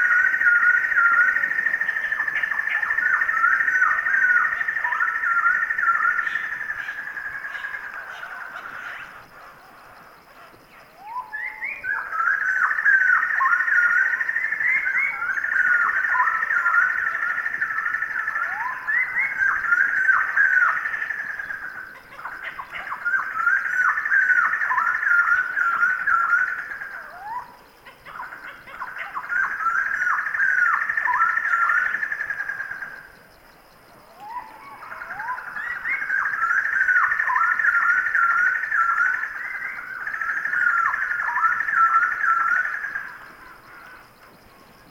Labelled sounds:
White-crested Laughingthrush (Garrulax leucolophus)